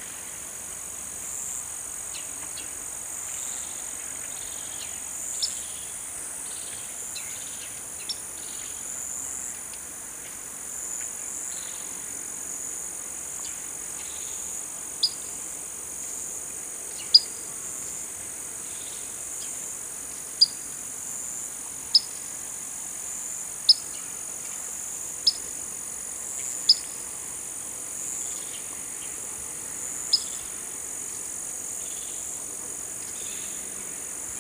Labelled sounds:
Solitary Sandpiper (Tringa solitaria)
- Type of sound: call